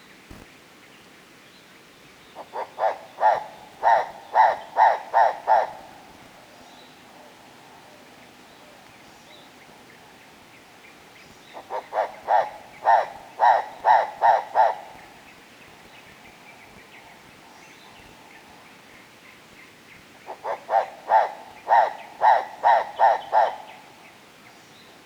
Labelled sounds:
Hartlaub's Turaco (Tauraco hartlaubi)
- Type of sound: song